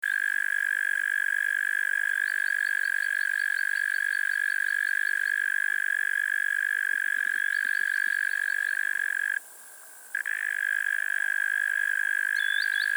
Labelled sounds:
European mole cricket (Gryllotalpa gryllotalpa)
- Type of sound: song
- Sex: male
- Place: Abtorfung W Neuried b. Tankenrain, Weilheim-Schongau, Oberbayern, Bayern, Germany
- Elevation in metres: 550
- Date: 2019-07-18 22:01